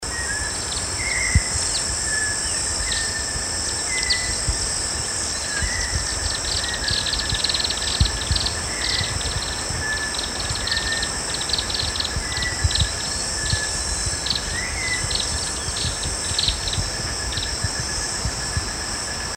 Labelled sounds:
White-banded Swallow (Atticora fasciata)
- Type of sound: flight call
- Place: Zamora-Chinchipe: 'Cabañas Yankuam' 2 km S Las Orchideas, Nangaritza Valley, Ecuador
- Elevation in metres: 890
- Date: 2007-03-31 17:50